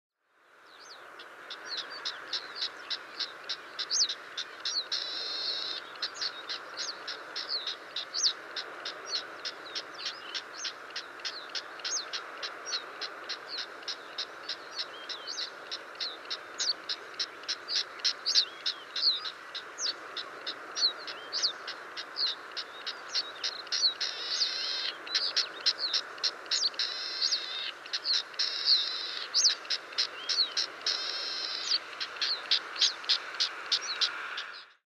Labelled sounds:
Latham's Snipe (Gallinago hardwickii)